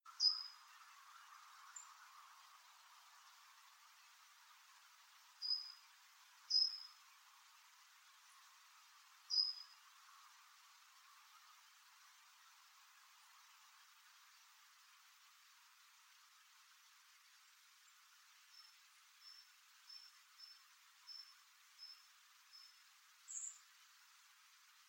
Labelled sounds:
Short-toed Treecreeper (Certhia brachydactyla)
- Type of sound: call
- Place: Stružani, Općina Oprisavci, Brodsko-posavska županija, Croatia
- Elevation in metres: 90
- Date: 2021-07-20 18:30